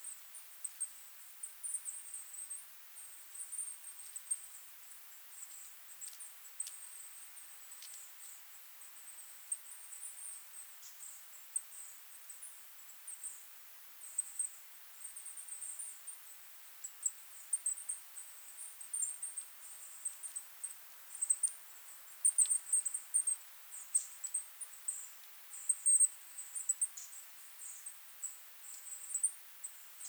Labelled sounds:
Golden-crowned Kinglet (Regulus satrapa)
- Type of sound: call
- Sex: female, male
- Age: adult
- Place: Gatton Creek Trailhead, Quinault, Grays Harbor County, Washington, United States
- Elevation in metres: 60
- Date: 2021-10-19 12:28